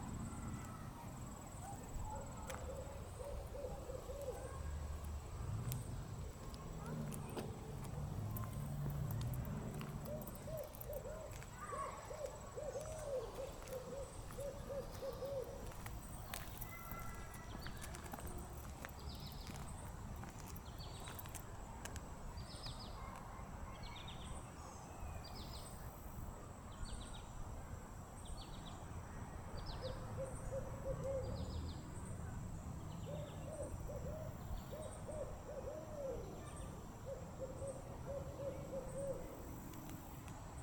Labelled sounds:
Barred Owl (Strix varia)
- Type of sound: call, duet
- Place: South end of Lakeview Rd, Bloomington, Hennepin County, Minnesota, United States
- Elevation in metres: 260
- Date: 2020-08-09 18:00